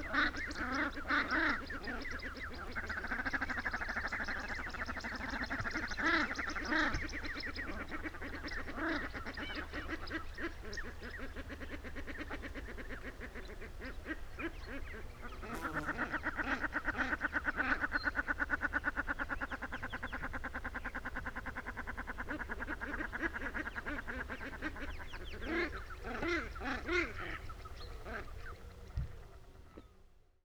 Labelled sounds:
Common Shelduck (Tadorna tadorna)
- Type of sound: call